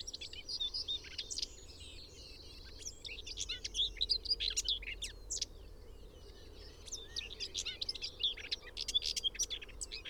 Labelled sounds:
Common Whitethroat (Curruca communis)
- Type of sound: song